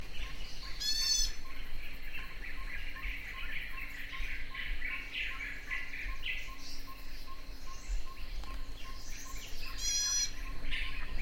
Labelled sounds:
Grey-backed Camaroptera (Camaroptera brevicaudata)
- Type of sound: call
- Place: Kahuzi-Biega National Park, Tshivanga, Congo (Democratic Republic)
- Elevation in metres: 2100
- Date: 2012-04-24
- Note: Natural vocalization. Seen